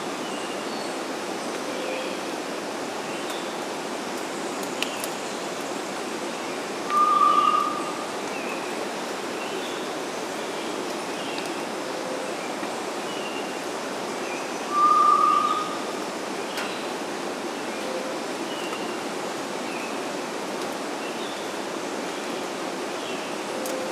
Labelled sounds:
Grey Tinamou (Tinamus tao)
- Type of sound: song